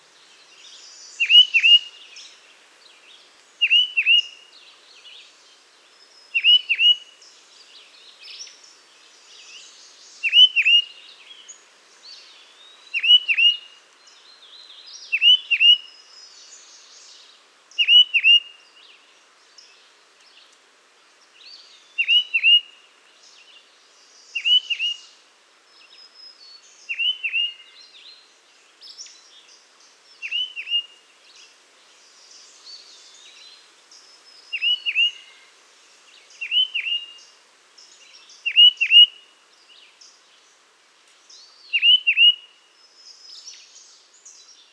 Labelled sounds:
Tufted Titmouse (Baeolophus bicolor)
- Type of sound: song
- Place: United States Kettle Moraine State Park, South Unit, Waukesha Co., Wisconsin, United States
- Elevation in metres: 270
- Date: 2010-05-23 10:00